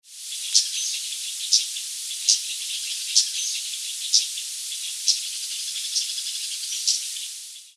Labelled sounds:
Red-tailed Comet (Sappho sparganurus)
- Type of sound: song
- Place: Acambuco, Tartagal, Salta, Argentina
- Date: 2005-05-10